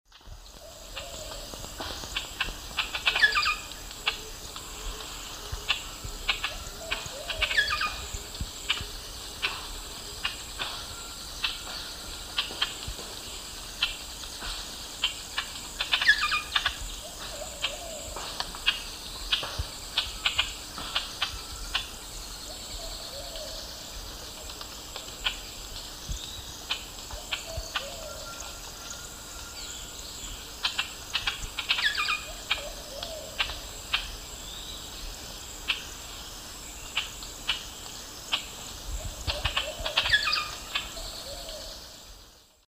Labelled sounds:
Velvet-fronted Grackle (Lampropsar tanagrinus)
- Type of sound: call, song
- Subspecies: tanagrinus
- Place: Orellana: Río Pacuyacu, Ecuador
- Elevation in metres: 212